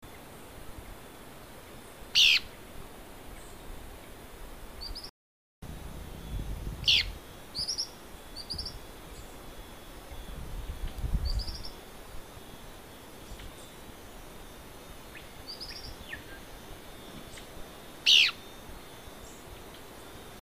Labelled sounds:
Rufous-crowned Elaenia (Elaenia ruficeps)
- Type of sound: call
- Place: Roche Bénitier, Trinité Nature Reserve, French Guiana
- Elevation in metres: 400
- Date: 2009-10-24